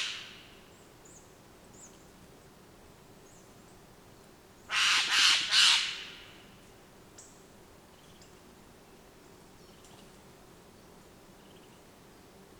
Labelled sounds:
Eurasian Jay (Garrulus glandarius)
- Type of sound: call